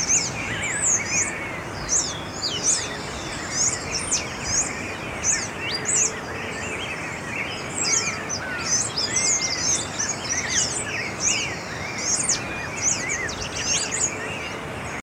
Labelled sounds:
Rufous-chested Tanager (Thlypopsis ornata)
- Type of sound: dawn song